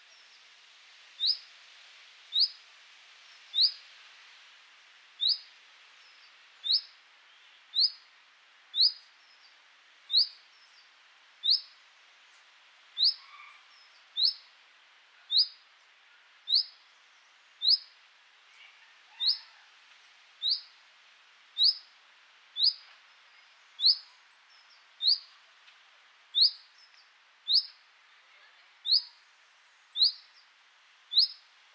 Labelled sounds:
Common Chaffinch (Fringilla coelebs)
- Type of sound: call